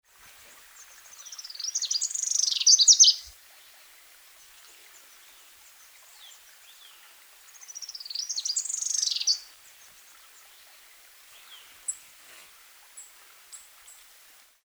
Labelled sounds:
Citrine Warbler (Myiothlypis luteoviridis)
- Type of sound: call, song
- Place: Parque Natural Los Nevados, Colombia
- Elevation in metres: 3300
- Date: 2017-02-11 06:56